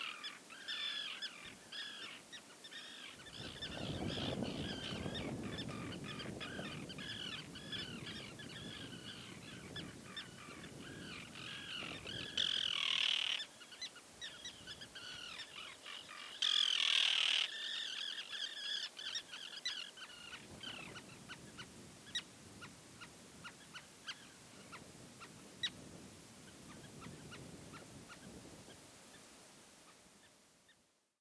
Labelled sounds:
Common Tern (Sterna hirundo)
- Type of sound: call
- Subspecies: longipennis
- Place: near Tang hai, Hebei, China
- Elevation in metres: 0
- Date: 2013-04-14 10:30
- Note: several pairs in courtship flights + call notes from individuals